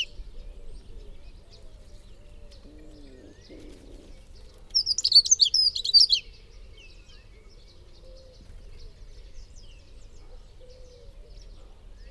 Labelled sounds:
Dunnock (Prunella modularis)